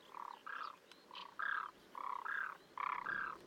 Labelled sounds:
Demoiselle Crane (Grus virgo)
- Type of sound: flight call
- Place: Dashinchilen, Bulgan, Mongolia
- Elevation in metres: 950
- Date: 2018-06-19 12:00